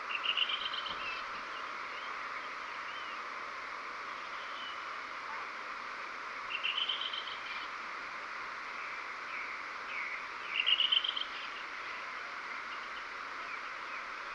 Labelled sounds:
Redwing (Turdus iliacus)
- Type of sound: song